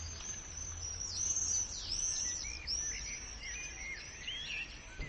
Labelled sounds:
Common Swift (Apus apus)
- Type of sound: call, flight call
- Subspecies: apus
- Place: Gmina Kęty (near Kęty), Powiat oświęcimski, Małopolskie, Poland
- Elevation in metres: 280
- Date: 2021-05-19 19:30